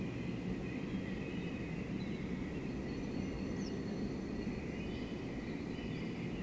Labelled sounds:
Tree Pipit (Anthus trivialis)
- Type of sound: nocturnal flight call
- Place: Arrondissement de Paris (near Paris), Département de Paris, Île-de-France, France
- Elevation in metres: 90
- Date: 2024-03-18 06:00